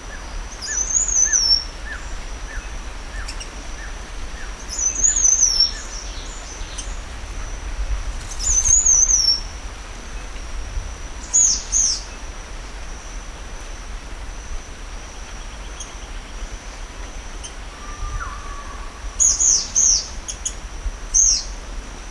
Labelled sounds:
Yellow-breasted Warbler (Phylloscopus montis)